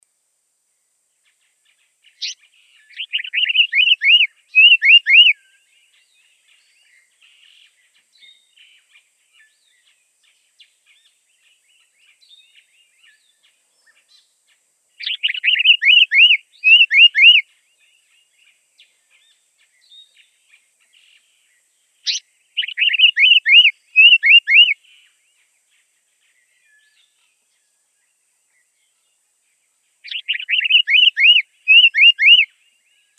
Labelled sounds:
African Paradise Flycatcher (Terpsiphone viridis)
- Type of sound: song
- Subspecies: plumbeiceps
- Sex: male
- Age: adult
- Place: Kruger Park (near Kruger National Park), Mopani, Limpopo, South Africa
- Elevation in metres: 360
- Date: 1964-02-18 09:30